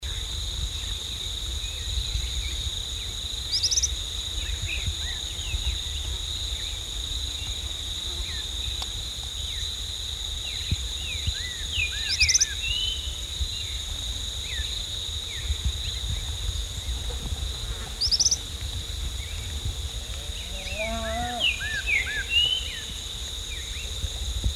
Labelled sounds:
Tropical Kingbird (Tyrannus melancholicus)
- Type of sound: call
- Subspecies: melancholicus
- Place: Zamora-Chinchipe: SE Zumba: turnoff to Chito on La Chonta - El Chorro road, Ecuador
- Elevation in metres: 1150
- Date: 2003-02-08 15:45